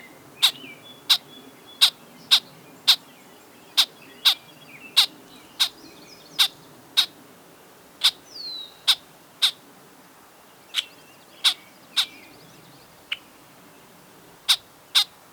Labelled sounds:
Red-winged Blackbird (Agelaius phoeniceus)